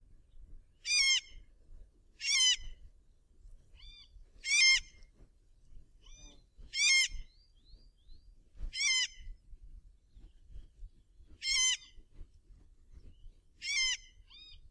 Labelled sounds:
Brown Jay (Psilorhinus morio)
- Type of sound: call
- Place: Minatitlan, refineria de SAnta Alejandrina, Veracruz, Mexico
- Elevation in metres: 40
- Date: 2015-05-26 07:30
- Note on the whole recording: Remove noise of turbine in background. weird call, probably a young bird, but not seen. I saw an adult after all but it wasn't calling, and the other was still calling